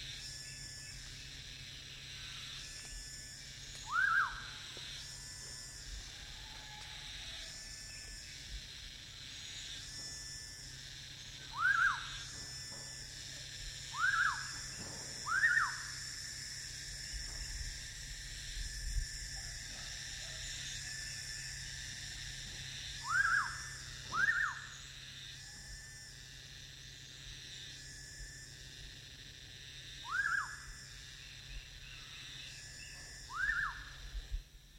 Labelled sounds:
Asian Koel (Eudynamys scolopaceus)
- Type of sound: song